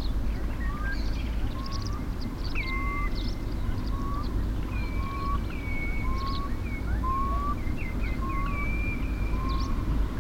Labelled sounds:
Eurasian Curlew (Numenius arquata)